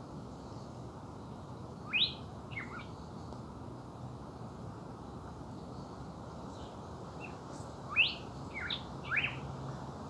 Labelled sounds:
White-breasted Whistler (Pachycephala lanioides)
- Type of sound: call